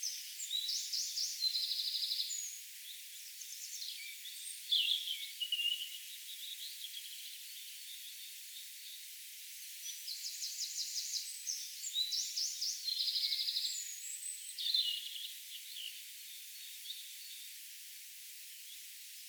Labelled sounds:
European Robin (Erithacus rubecula)
- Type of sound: song